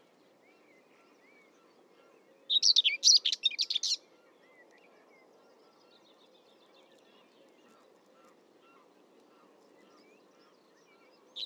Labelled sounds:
Common Whitethroat (Curruca communis)
- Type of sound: song
- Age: adult
- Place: Arrondissement des Sables-d'Olonne (near Notre-Dame-de-Monts), Vendée, Pays de la Loire, Entrée de la Petite Ramonière, France
- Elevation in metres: 0
- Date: 2022-04-21 09:19